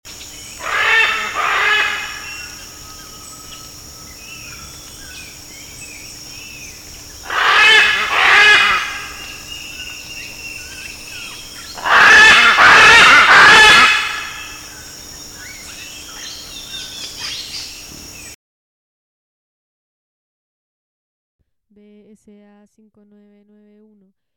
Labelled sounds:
Scarlet Macaw (Ara macao)
- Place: PNN Chiribiquete, cunaré- Amú, Colombia
- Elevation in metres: 350
- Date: 2001-01-02